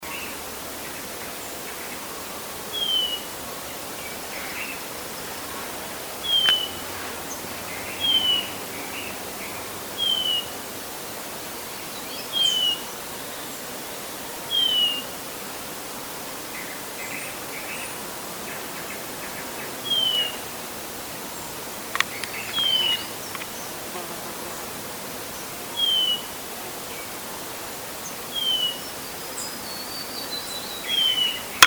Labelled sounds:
Blue-naped Chlorophonia (Chlorophonia cyanea)
- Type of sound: call
- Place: Itamonte, Itamonte, Minas Gerais, Brazil
- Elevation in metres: 1400
- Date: 2015-01-18 08:15